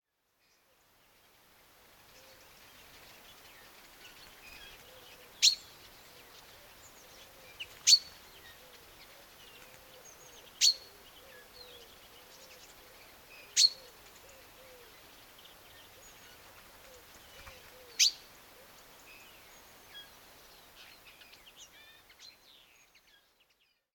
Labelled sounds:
Common Chaffinch (Fringilla coelebs)
- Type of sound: call
- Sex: female
- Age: adult
- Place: Valle del Guadiato (near Villaviciosa de Córdoba), Córdoba, Andalucía, Spain
- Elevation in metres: 320
- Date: 2023-12-21
- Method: in the hand